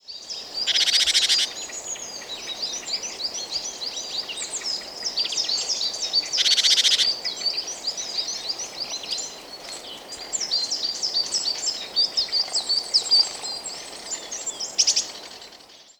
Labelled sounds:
Great Tit (Parus major)
- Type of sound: alarm call
- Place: Çamlıyayla, Mersin, Turkey
- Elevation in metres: 1100
- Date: 2020-12-24 14:10
- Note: High-pass filtered (750Hz, 6dB). r-05 + pro-mini